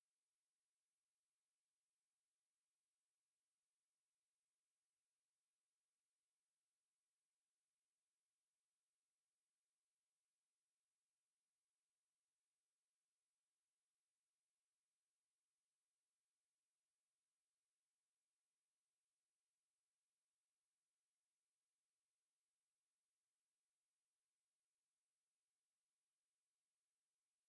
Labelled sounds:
Crested Drongo (Dicrurus forficatus)
- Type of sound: call